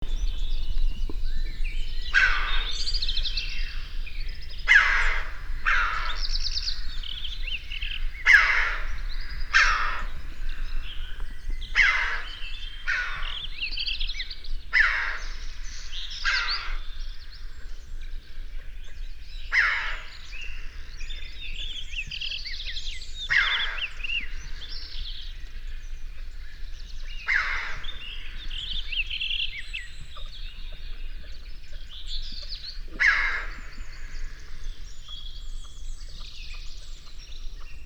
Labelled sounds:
Red-billed Chough (Pyrrhocorax pyrrhocorax)
- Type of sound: call
- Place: Tierra de Sepúlveda (near Villar de Sobrepeña), Segovia, Castile and León, Spain
- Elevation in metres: 950
- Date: 2012-04-04 07:30